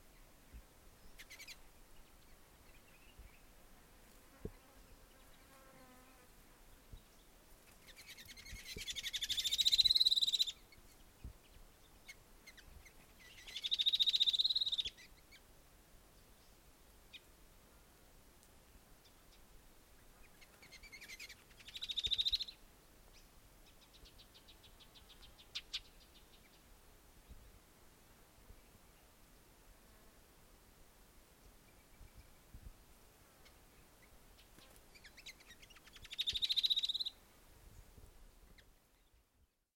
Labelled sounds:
Shining Sunbird (Cinnyris habessinicus)